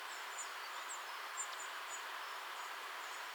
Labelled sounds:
Hawfinch (Coccothraustes coccothraustes)
- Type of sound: call
- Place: Baikal Ringing Station, Tankhoy, Irkutsk, Russian Federation
- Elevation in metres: 440
- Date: 2018-05-17 05:40